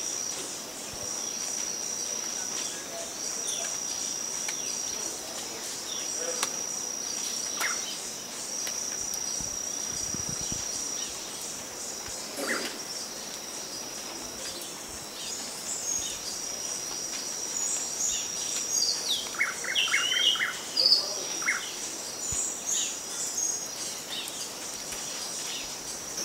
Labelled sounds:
Buff-breasted Wren (Cantorchilus leucotis)
- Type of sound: call